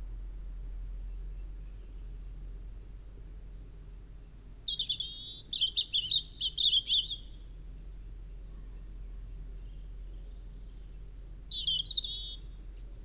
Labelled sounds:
European Robin (Erithacus rubecula)
- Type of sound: song